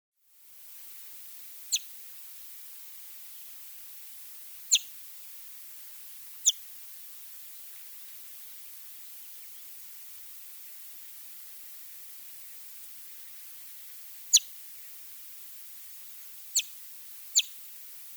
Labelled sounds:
Rufous-winged Sparrow (Peucaea carpalis)
- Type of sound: call, song
- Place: Chino Canyon access, Pima County, Arizona, United States
- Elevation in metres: 1100
- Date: 2022-02-09 08:29